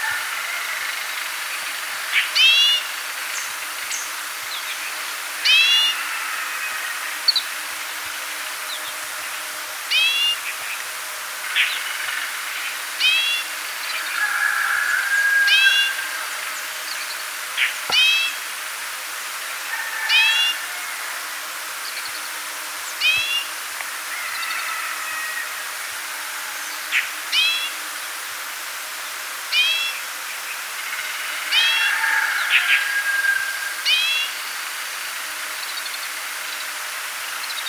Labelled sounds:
Grey-capped Greenfinch (Chloris sinica)
- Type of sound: call